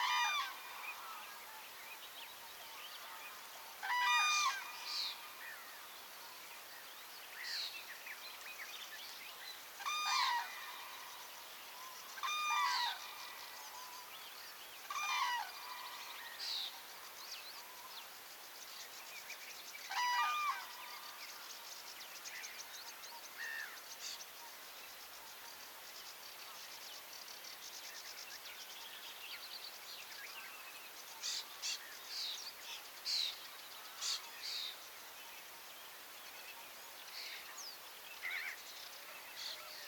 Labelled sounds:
Common Crane (Grus grus)